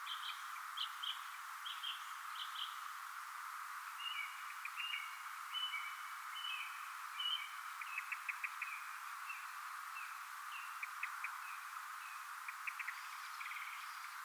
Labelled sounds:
Song Thrush (Turdus philomelos)
- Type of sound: song